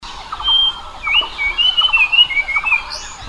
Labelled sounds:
Pale Blue Flycatcher (Cyornis unicolor)
- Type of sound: song
- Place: Suray, Sarpang, Bhutan
- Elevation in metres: 1100
- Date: 2020-06-07 07:00